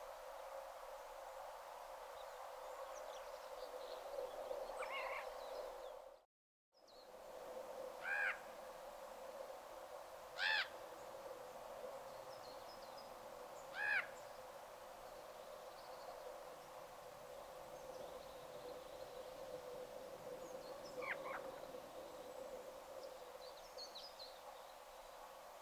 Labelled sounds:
Eurasian Jay (Garrulus glandarius)